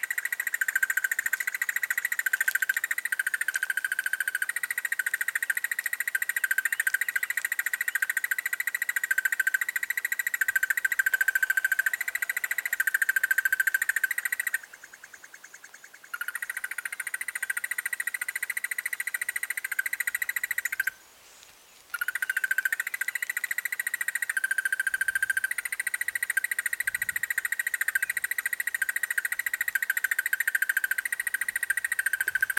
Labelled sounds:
Crested Barbet (Trachyphonus vaillantii)
- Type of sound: song
- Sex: male
- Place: Kruger Park (near Sabie Park), Ehlanzeni, Mpumalanga, South Africa
- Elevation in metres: 300
- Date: 2018-07-26 09:27